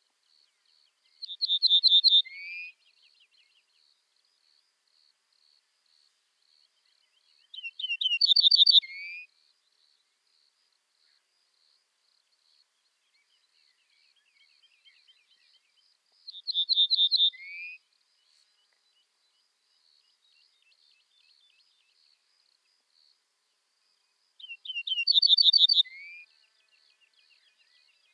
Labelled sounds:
Ortolan Bunting (Emberiza hortulana)
- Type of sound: song